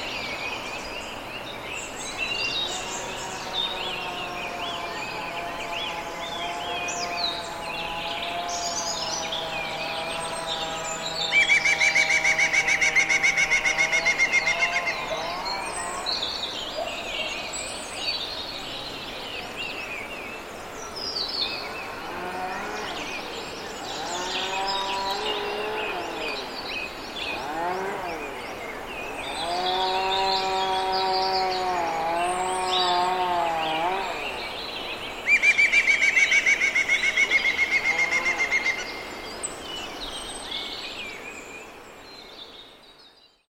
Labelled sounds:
Iberian Green Woodpecker (Picus sharpei)
- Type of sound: call